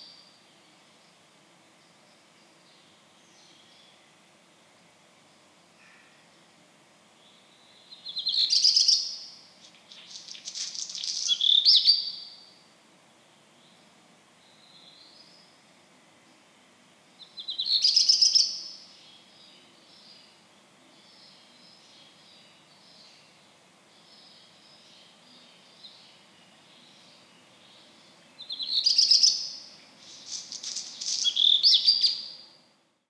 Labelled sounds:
Black Redstart (Phoenicurus ochruros)
- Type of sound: nocturnal flight call